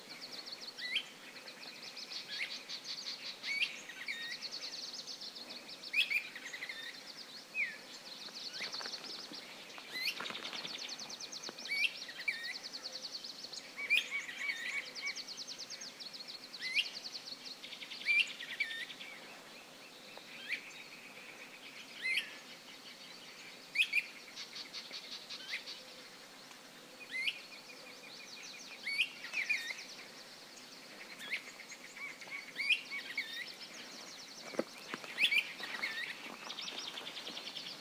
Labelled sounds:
Nutting's Flycatcher (Myiarchus nuttingi)
- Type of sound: song
- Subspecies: inquietus
- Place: Bill Williams River NWR, Mohave, Arizona, United States
- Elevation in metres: 140
- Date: 2015-06-02 06:00
- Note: Dawn song in area where breeding was confirmed in 2013